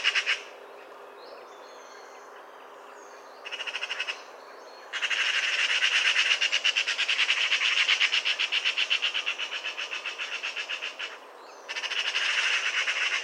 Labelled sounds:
Eurasian Magpie (Pica pica)
- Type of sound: call